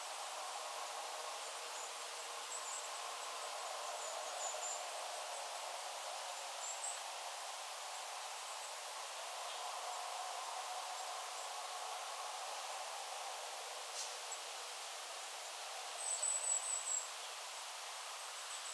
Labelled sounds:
Goldcrest (Regulus regulus)